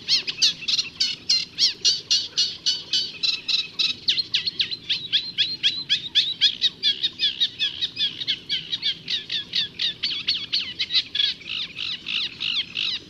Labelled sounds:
Eurasian Reed Warbler (Acrocephalus scirpaceus)
- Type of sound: song